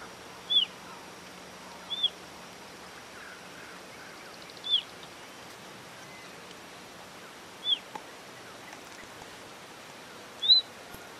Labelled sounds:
Grey Monjita (Nengetus cinereus)
- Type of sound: call, song
- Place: Santa Rita do Novo Destino, Goiás, Chácara Jayrson, Brazil
- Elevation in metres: 500
- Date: 2021-09-08 6:37